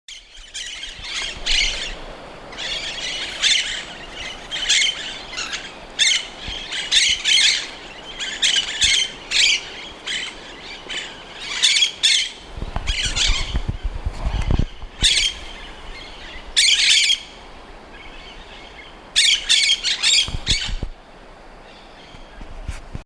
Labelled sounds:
Red-throated Parakeet (Psittacara rubritorquis)
- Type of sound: call
- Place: Fince de Santa Theresa del Mogoton, Nueva Segovia, Nicaragua
- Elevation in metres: 1500
- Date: 2016-06-16 06:30
- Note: A group calling in some adjacent pines. While the bird is not audible in the recording, the shuffling sounds are due to me turning around to get a better view of a Campephilus guatemalensis double tapping behind me